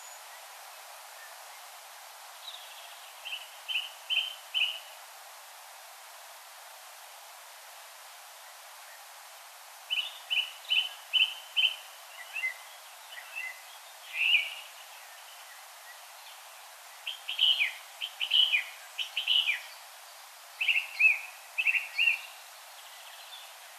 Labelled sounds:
Song Thrush (Turdus philomelos)
- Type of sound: song